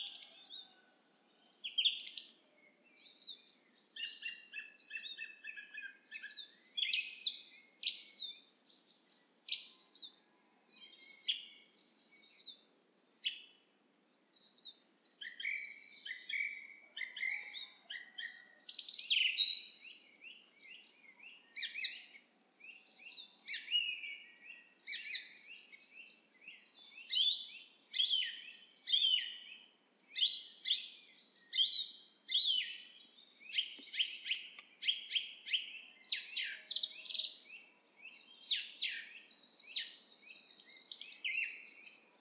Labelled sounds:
Song Thrush (Turdus philomelos)
- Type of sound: song